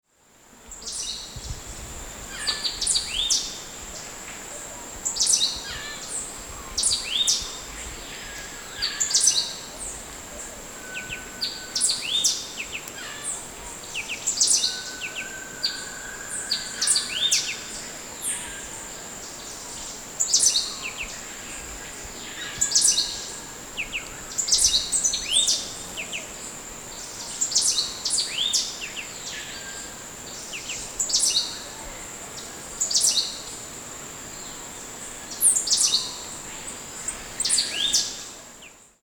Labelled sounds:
White-lored Euphonia (Euphonia chrysopasta)
- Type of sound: song
- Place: Canopy Walkway, Iwokrama Reserve, Guyana
- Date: 2010-11-16